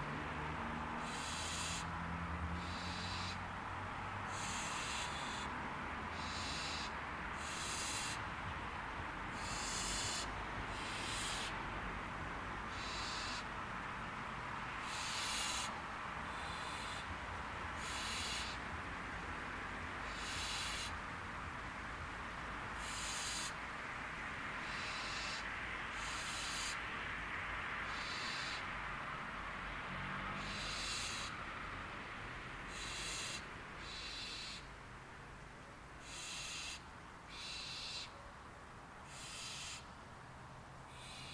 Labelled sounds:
Western Barn Owl (Tyto alba)